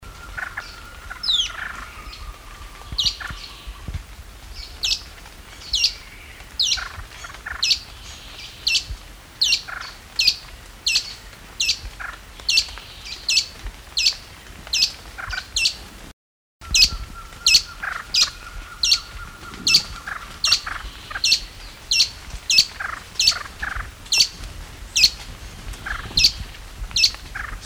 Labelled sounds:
Sooty-fronted Spinetail (Synallaxis frontalis)
- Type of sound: call
- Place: Lençois, Bahia. Road to Remanso, Brazil
- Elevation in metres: 480
- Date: 1997-07-19 07:37
- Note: humid forest edge - same birds as recorded in XC279078